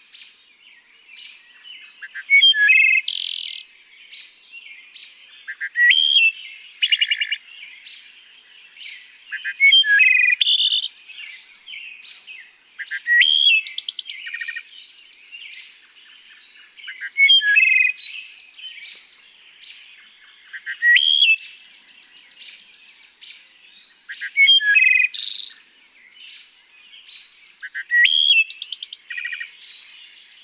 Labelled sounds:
Wood Thrush (Hylocichla mustelina)
- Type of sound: dawn song